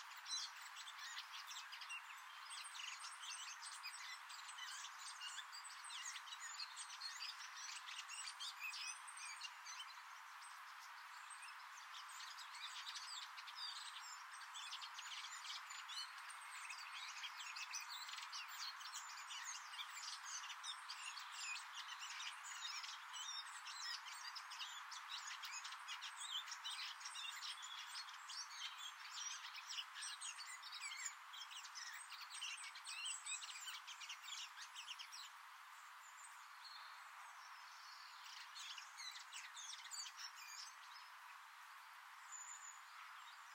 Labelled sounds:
Redwing (Turdus iliacus)
- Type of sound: subsong